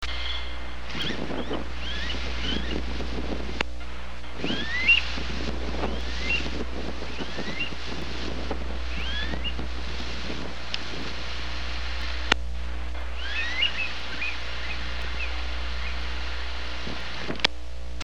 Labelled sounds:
Smooth-billed Ani (Crotophaga ani)
- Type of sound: alarm call
- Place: Praia do Gamela, Sirinhaém, Pernambuco, Brazil
- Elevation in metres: 0
- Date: 2003-07-05 10:00